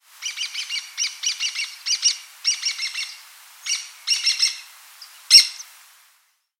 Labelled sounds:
Brown-hooded Kingfisher (Halcyon albiventris)
- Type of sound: call, flight call
- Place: Shaw Park, Bathurst District, Eastern Cape, South Africa
- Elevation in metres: 70
- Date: 2018-08-03 09:19